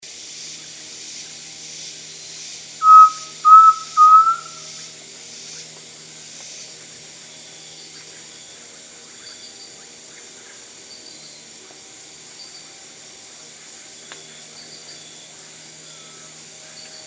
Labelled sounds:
Undulated Tinamou (Crypturellus undulatus)
- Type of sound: song
- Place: Sacha Lodge, Sucumbios, Ecuador
- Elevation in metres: 240
- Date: 2015-02-18 06:00
- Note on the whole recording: Natural song from an unseen bird in dense riverside understory. I believe the quiet 'huu' notes preceding the louder song are also from this individual